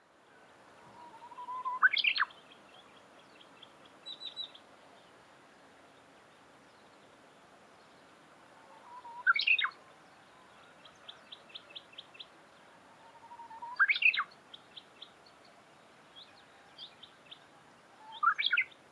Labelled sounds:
Manchurian Bush Warbler (Horornis canturians)
- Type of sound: song
- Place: Hat Kanxa, Vientiane Prefecture, Laos
- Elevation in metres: 170
- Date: 2021-02-13 08:30
- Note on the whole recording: Single bird singing in dense mimosa bushes near edge of lake; seen briefly in response to playback of its own song. May be slightly out of range here